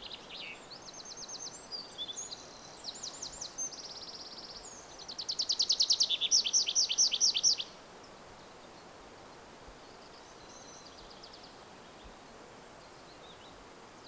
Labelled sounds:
Tree Pipit (Anthus trivialis)
- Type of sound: song